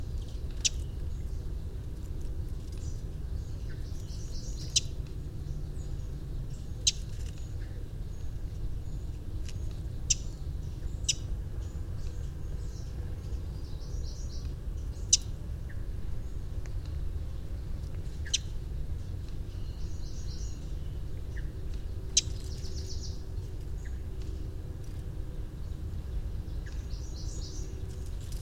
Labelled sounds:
Wilson's Warbler (Cardellina pusilla)
- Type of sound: call
- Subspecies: pileolata
- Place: Mex, Jalisco, Volcano de Colima, Mexico
- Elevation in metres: 3700
- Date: 2017-01-07 07:30